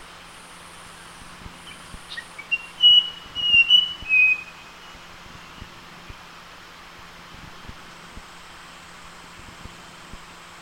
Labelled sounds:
Northern Fantail (Rhipidura rufiventris)